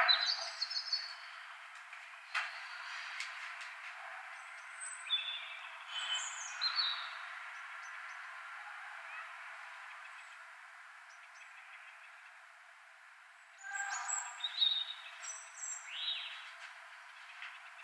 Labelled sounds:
European Robin (Erithacus rubecula)
- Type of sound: song